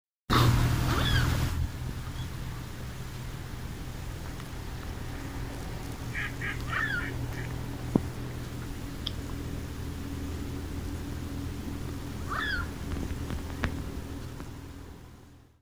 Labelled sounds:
Mute Swan (Cygnus olor)
- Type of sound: call
- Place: Arcugnano, Provincia di Vicenza, Veneto, Italy
- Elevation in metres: 20
- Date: 2019-01-28 15:30